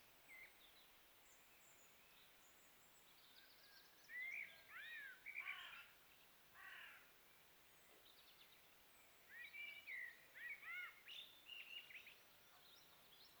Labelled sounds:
Common Blackbird (Turdus merula)